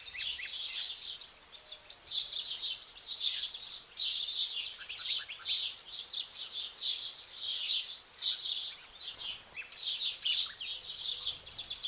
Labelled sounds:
House Sparrow (Passer domesticus)